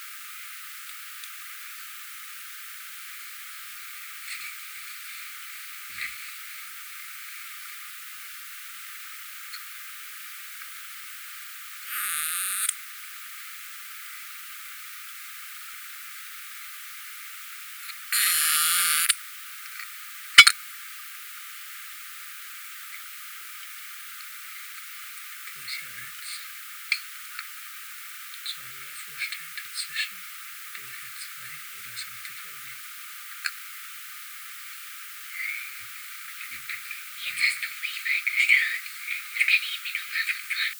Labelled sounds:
Poecilimon pulcher
- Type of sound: calling song